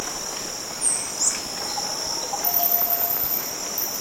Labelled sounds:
Green Oropendola (Psarocolius viridis)
- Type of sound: song
- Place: Kourou, piste de la Montagne Plomb, French Guiana
- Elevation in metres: 10
- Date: 2018-10-14 07:30